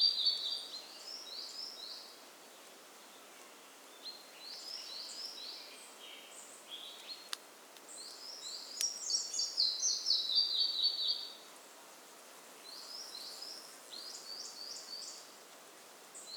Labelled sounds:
Red-breasted Flycatcher (Ficedula parva)
- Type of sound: song